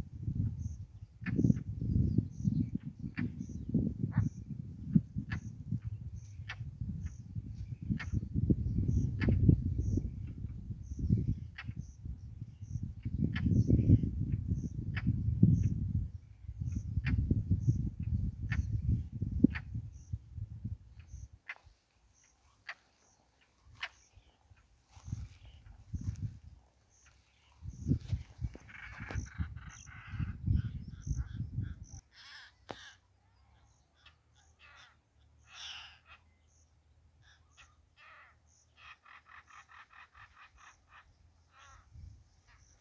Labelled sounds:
European Roller (Coracias garrulus)